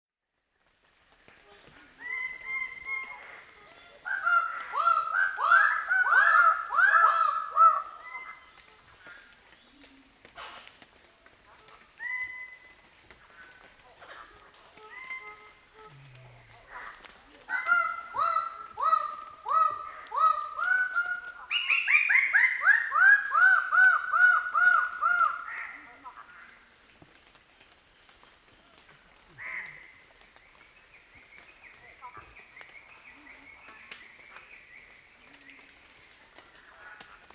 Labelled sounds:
Lesser Bird-of-paradise (Paradisaea minor)
- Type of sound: song
- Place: near Malagufuk, Klasow Valley, Sorong, Papua Barat, Indonesia
- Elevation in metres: 100
- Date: 2019-08-19 07:00
- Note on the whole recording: Males singing at lek